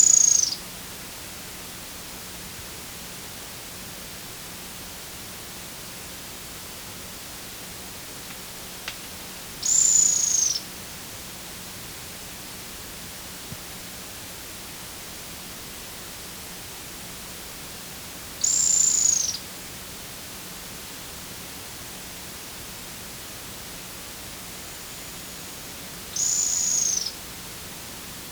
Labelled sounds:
Spotted Barbtail (Premnoplex brunnescens)
- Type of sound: song